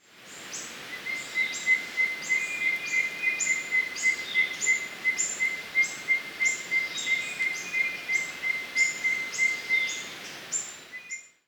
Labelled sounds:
Black-capped Robin (Heteromyias armiti)
- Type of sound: song
- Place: near Kumul Lodge, Enga province, Papua New Guinea
- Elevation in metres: 2600
- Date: 2012-07-24 08:30